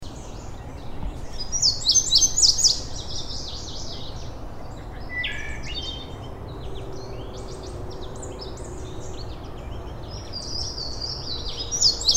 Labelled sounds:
Indigo Bunting (Passerina cyanea)
- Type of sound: song
- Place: Mill Creek Trail near Shawnee Mission Park, Lenexa, Johnson County, Kansas, United States
- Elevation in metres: 260
- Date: 2017-05-13 08:14
- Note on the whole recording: Natural song although more just the opening notes from close bird in lower ground cover of taller riparian trees along parkway access trail